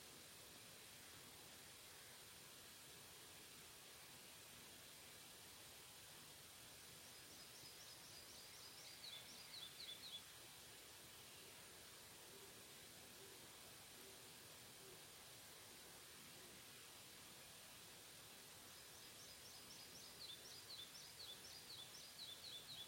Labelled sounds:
Red-breasted Flycatcher (Ficedula parva)
- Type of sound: song